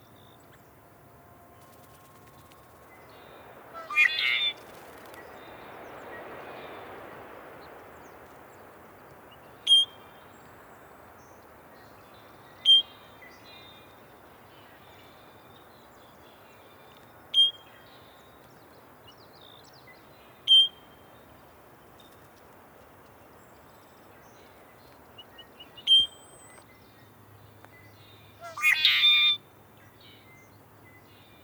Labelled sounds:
Red-winged Blackbird (Agelaius phoeniceus)